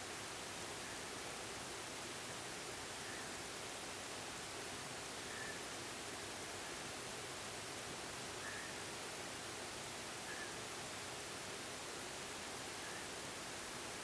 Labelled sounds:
Eurasian Coot (Fulica atra)
- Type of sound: nocturnal flight call